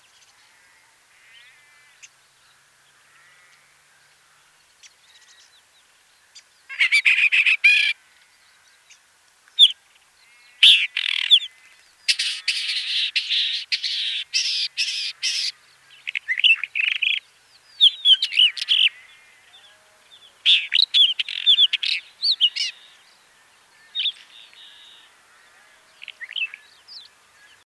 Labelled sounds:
Capped Wheatear (Oenanthe pileata)